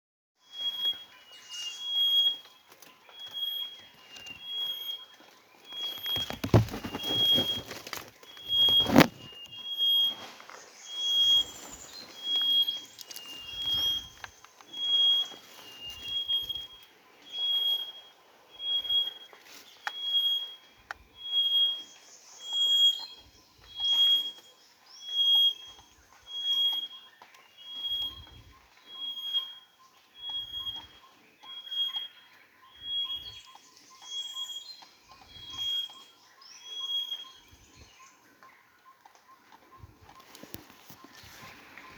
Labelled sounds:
Black-faced Rufous Warbler (Bathmocercus rufus)
- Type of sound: call, song
- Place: Minziro forest reserve, Tanzania
- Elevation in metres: 1141
- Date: 2021-01-22 01:30